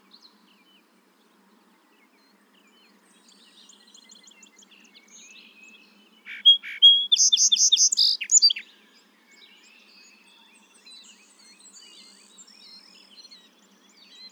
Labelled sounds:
Song Sparrow (Melospiza melodia)
- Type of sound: song